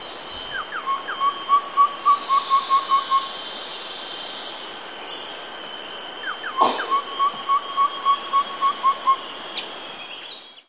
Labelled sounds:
Black-throated Babbler (Stachyris nigricollis)
- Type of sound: song
- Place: Kuala Juram, Pahang, Malaysia
- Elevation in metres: 187
- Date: 2010-10-28 09:24